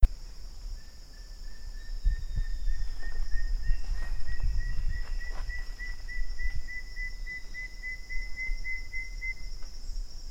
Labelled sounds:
Southern Nightingale-Wren (Microcerculus marginatus)
- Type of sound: song
- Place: Centro de Investigación y Conservación de Río Los Amigos (CICRA), Peru
- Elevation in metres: 260
- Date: 2018-07-01 07:21
- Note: in low canopy, not seen. Former mystery. ID by Dan Lane